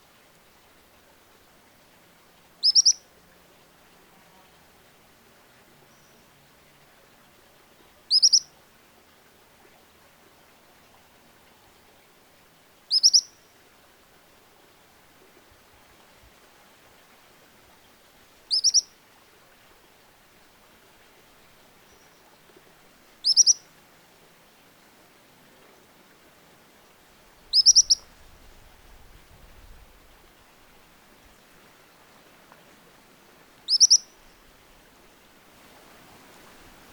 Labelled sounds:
Tropical Kingbird (Tyrannus melancholicus)
- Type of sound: call
- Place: Antioquia, Municipio de Yarumal, Vereda Corcovado, carretera entre el Alto de Ventanas y el Cedro, Finca Villa Nueva., Colombia
- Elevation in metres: 2100
- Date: 2013-04-25 10:30
- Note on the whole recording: Ref: OHMYA 565. Un individuo posado en un arbusto en rastrojo bajo, a 10m del mic. Vocalización natural